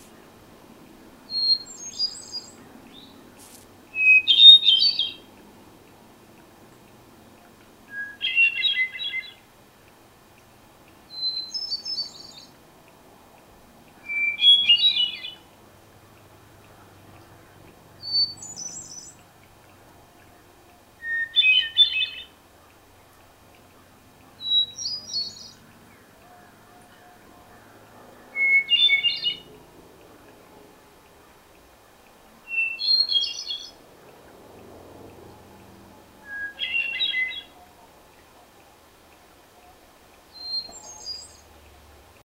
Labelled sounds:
Hermit Thrush (Catharus guttatus)
- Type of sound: song